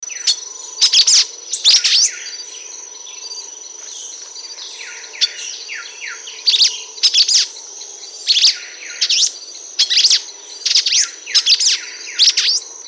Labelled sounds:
Silver-beaked Tanager (Ramphocelus carbo)
- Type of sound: song
- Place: Chocopot, nw Paramaribo, Suriname
- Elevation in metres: 10
- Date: 2019-07-23 06:30